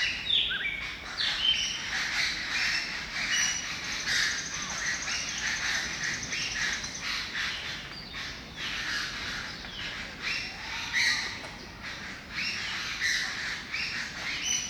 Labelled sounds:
Jungle Babbler (Argya striata)
- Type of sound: call